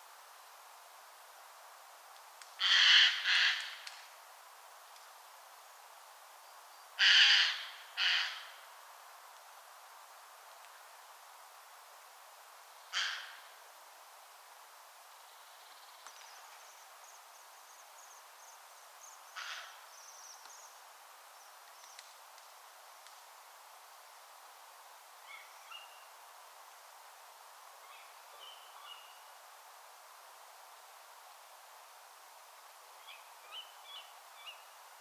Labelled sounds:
Eurasian Jay (Garrulus glandarius)